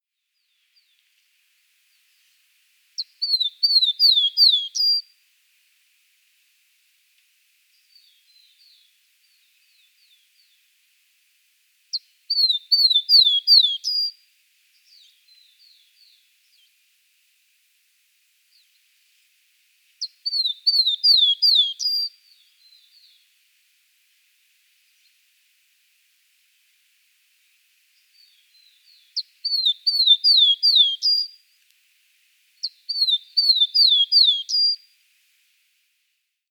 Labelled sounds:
Rufous-collared Sparrow (Zonotrichia capensis)
- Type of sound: song
- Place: Las Cuevas, Luján de Cuyo, Mendoza, Argentina
- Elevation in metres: 3200
- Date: 2019-12-27 10:00